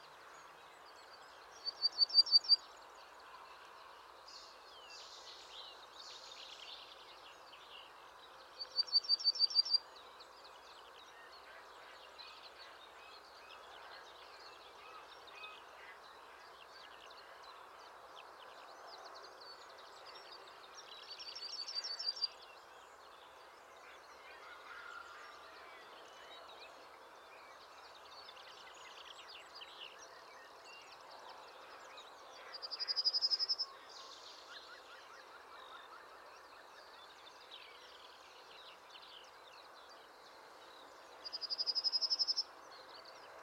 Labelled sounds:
Yellowhammer (Emberiza citrinella)